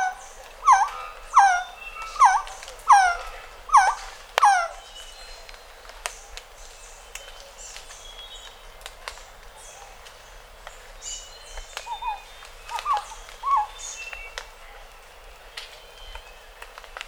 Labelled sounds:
Resplendent Quetzal (Pharomachrus mocinno)
- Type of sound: song